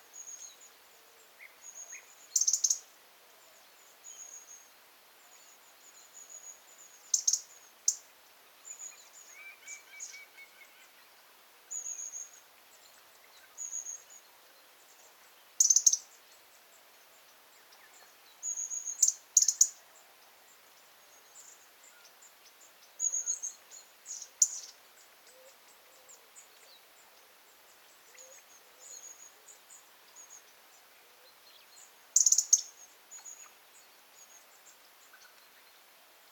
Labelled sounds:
European Robin (Erithacus rubecula)
- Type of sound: call